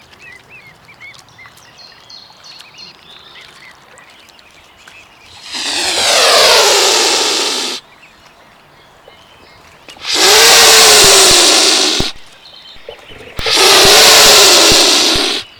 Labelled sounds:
Mute Swan (Cygnus olor)
- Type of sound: alarm call, call
- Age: juvenile
- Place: Karower Teiche, Berlin, Germany
- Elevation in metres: 50
- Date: 2014-05-29 06:16
- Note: aggression calls of adult Mute Swan defending young, before: contact calls of a group of baby Mute Swans (about a week old)